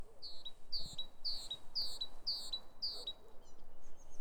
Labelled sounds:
Great Tit (Parus major)
- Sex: male
- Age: adult
- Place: Baix Llobregat (near Sant Boi de Llobregat), Barcelona, Catalunya, Spain
- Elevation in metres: 40
- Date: 2020-01-18 09:00